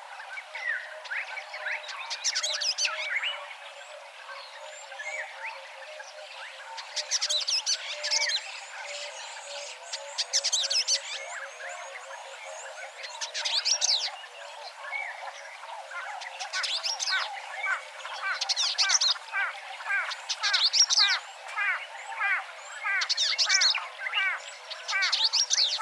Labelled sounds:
Village Indigobird (Vidua chalybeata)
- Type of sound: song